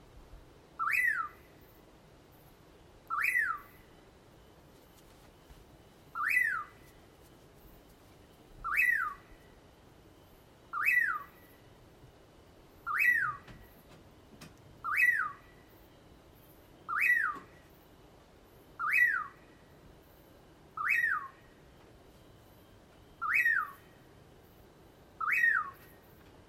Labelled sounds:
Pauraque (Nyctidromus albicollis)
- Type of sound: song
- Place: SFF Otún Quimbaya--Lodge, Colombia
- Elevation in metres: 1900
- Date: 2020-03-08 22:30